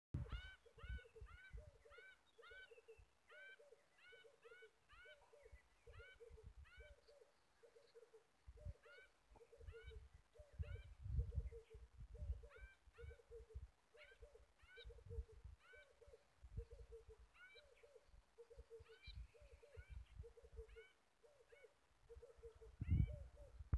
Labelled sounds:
Grey-backed Camaroptera (Camaroptera brevicaudata)
- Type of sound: call
- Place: kwakilusu, oloitoktok, Kenya
- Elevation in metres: 1400
- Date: 2017-06-22 07:37